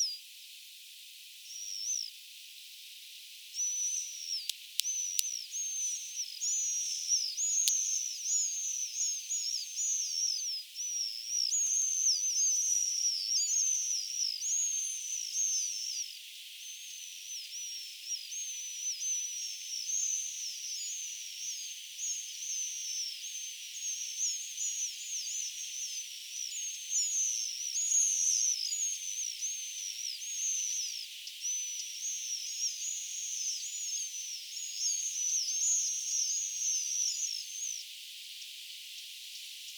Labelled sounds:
Plain Swift (Apus unicolor)